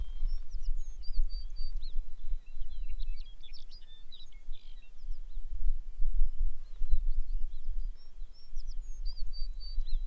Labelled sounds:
American Tree Sparrow (Spizelloides arborea)
- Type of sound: song
- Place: Fort Smith, Unorganized, Fort Smith Region, Northwest Territories, Canada
- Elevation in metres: 440
- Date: 2019-06-15 04:30